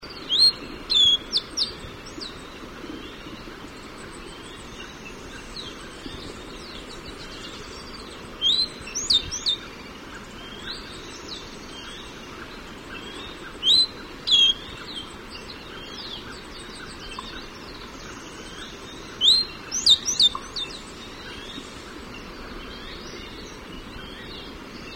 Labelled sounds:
Slaty Brushfinch (Atlapetes schistaceus)
- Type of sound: song
- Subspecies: schistaceus
- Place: Sucumbíos: 3 km E Santa Bárbara, Ecuador
- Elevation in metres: 2650
- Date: 1991-09-20 06:10